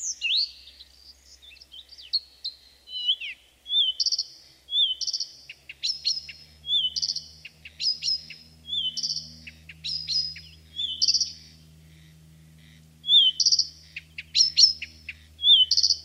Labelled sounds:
Blyth's Reed Warbler (Acrocephalus dumetorum)
- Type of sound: song